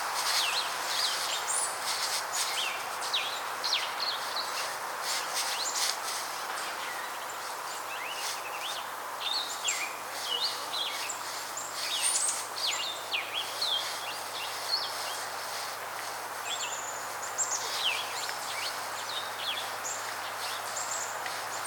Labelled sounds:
Blue-headed Vireo (Vireo solitarius)
- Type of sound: song
- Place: Chenango Valley State Park, Broome County, New York, United States
- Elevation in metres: 300
- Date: 2015-10-11 08:00